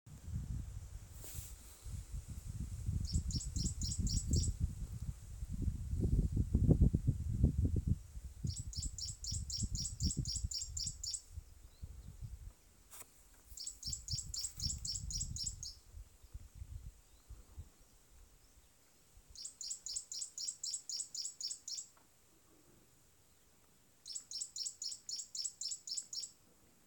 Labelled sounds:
Tawny-flanked Prinia (Prinia subflava)
- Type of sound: call
- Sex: male
- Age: adult
- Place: Mountain Yacht Club, Haenertsburg, Limpopo, South Africa
- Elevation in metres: 1400
- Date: 2021-11-29 16:00
- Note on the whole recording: Recorded with RecForce app